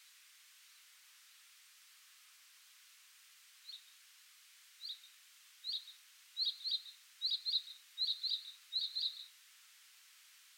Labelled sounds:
Bluethroat (Luscinia svecica)
- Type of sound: song